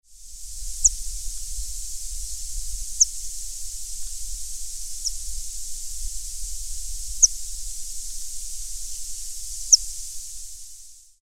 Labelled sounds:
Ash-breasted Sierra Finch (Geospizopsis plebejus)
- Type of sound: song
- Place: Argentina PN Quebrada del Condorito, Cordoba, Argentina
- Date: 2007-01-06